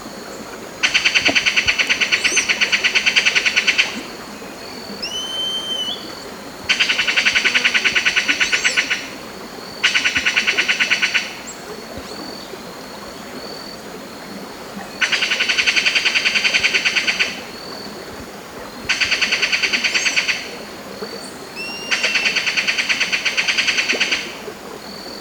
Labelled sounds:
Ringed Kingfisher (Megaceryle torquata)
- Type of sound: call
- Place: Fazenda São José access road, MT, Brazil
- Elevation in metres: 260
- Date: 2022-07-25 08:17